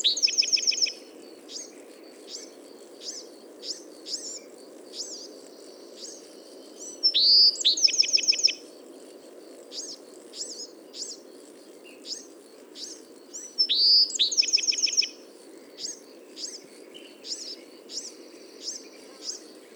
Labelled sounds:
Bewick's Wren (Thryomanes bewickii)